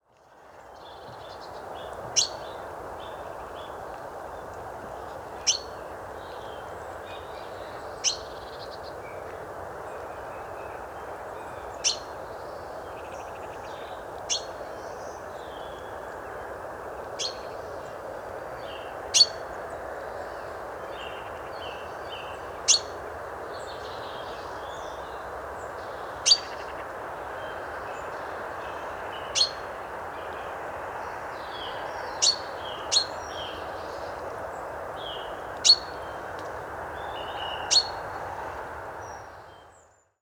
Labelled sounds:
Common Chaffinch (Fringilla coelebs)
- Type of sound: call
- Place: Great Britain (near Saint Mellons), Cardiff, Wales, United Kingdom
- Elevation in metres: 10
- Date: 2022-01-15 09:24
- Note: Stereo parabola to Zoom f6, HPF applied